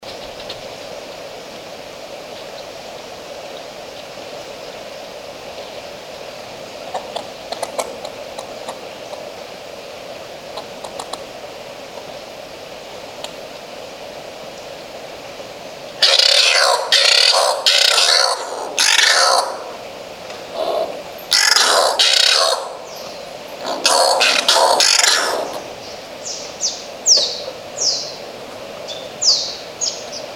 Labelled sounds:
Oilbird (Steatornis caripensis)
- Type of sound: call
- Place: Cueva de los Guacharos - RN Las Plamas / Florencia, Caquetá, Colombia
- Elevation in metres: 700
- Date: 2022-01-16 03:30